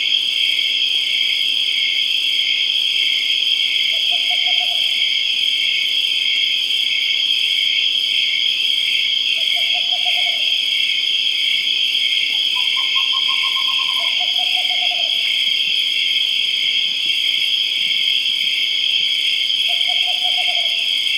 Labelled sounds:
Western Screech Owl (Megascops kennicottii)
- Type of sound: song